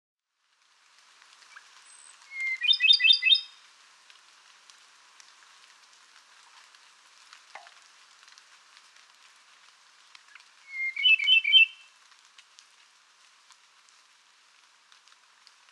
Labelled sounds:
Ryukyu Robin (Larvivora komadori)
- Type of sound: song
- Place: Amami National forest, north part of Amami, Japan
- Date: 2015-05-31 5:30